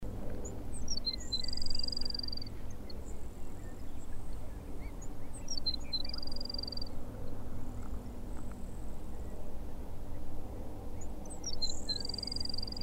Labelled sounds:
Baird's Sparrow (Centronyx bairdii)
- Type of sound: song
- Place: Larimer County Rd 5 near Rawhide Power Plant, Larimer County, Colorado, United States
- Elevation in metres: 1700
- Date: 2015-07-26 06:53
- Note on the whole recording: Two individuals singing from unplowed shortgrass field at about 50-75m range